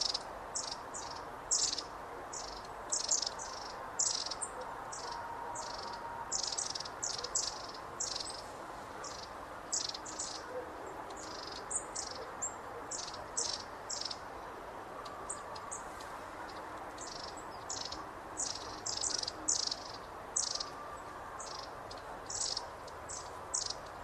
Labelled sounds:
Long-tailed Tit (Aegithalos caudatus)